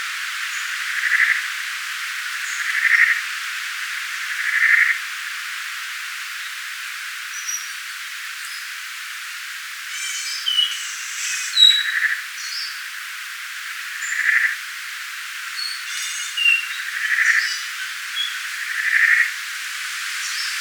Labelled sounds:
Forest Batis (Batis mixta)
- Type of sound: call
- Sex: female
- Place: Unguja Ukuu (western part of Jozani NP_rarely visited_includes birds from just outside the forest), Tanzania
- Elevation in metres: 37
- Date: 2021-01-29 11:00
- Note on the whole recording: During a 2021 January trip to Zanzibar with Elia Mulungu, we came across a Batis which we were very familiar with from the eastern arc mountains. The first encounter was a series of calls. Which we called dark batis. After about 15-20 min we found the caller – beautiful female sat on a hanging wine – in plain front breast view – not more than 10m away- though brief. Again, we thought dark batis. We managed to get a couple of acceptable recordings. On subsequent days, in the same general area we manged to make more recordings and Elia was lucky to get a nice series of photos of the male. But something was wrong, it looked like a forest batis. Uploaded to FB group “Birding Tanzania”